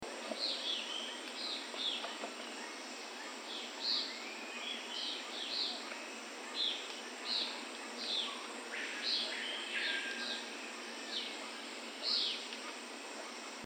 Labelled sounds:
White-crowned Manakin (Pseudopipra pipra)
- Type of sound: song
- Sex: male
- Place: Ilhas Lago Balbina, Brazil
- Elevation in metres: 40
- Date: 2013-12-04 09:30
- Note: Individuals in lek system